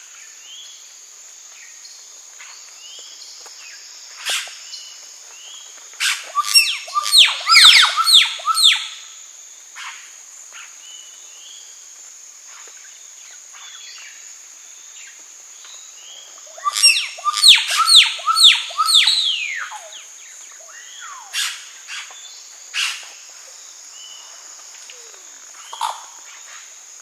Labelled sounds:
Casqued Oropendola (Cacicus oseryi)